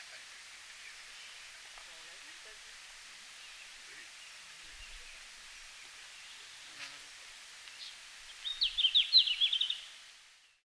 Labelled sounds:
Red-flanked Bluetail (Tarsiger cyanurus)
- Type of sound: song